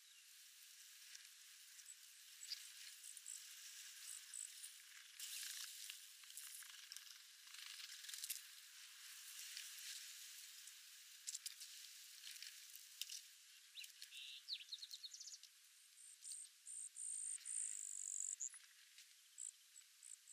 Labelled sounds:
Brewer's Sparrow (Spizella breweri)
- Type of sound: song